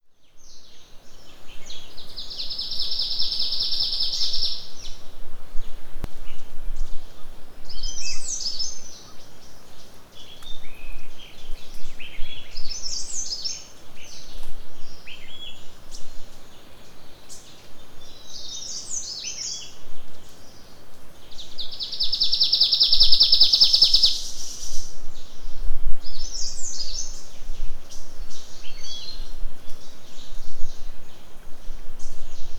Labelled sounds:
Hume's Treecreeper (Certhia manipurensis)
- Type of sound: song
- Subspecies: shanensis
- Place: Jeep track 2km NE of Sun Ju, Doi Lang, Thailand
- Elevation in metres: 2100
- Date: 2020-12-17 09:00